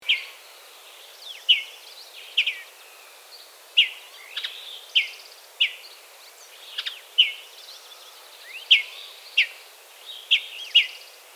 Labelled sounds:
Western Bluebird (Sialia mexicana)
- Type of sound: song
- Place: Fosset Gulch Road, Archuleta Co., Colorado, United States
- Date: 2008-05-11 06:20